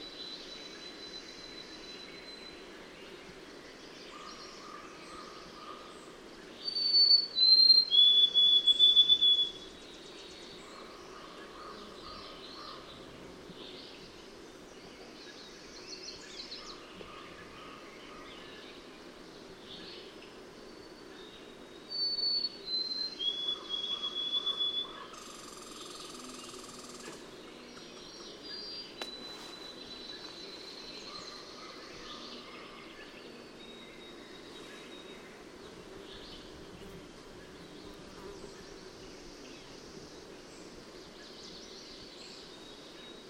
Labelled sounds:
White-throated Sparrow (Zonotrichia albicollis)
- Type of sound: song